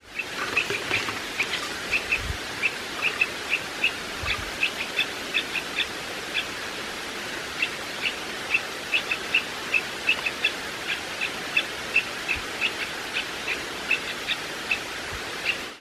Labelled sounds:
Crag Chilia (Ochetorhynchus melanurus)
- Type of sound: song
- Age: adult
- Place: Quebrada Macul Park (near La Florida), Santiago, Región Metropolitana, Chile
- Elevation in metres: 1600
- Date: 2020-09-03 16:00